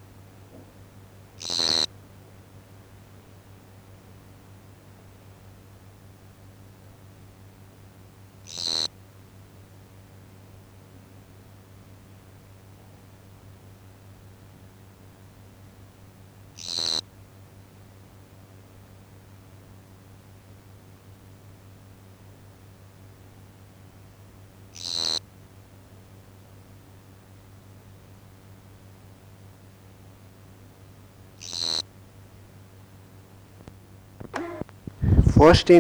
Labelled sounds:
Cyprian Stripe-headed Cricket (Modicogryllus cyprius)
- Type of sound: calling song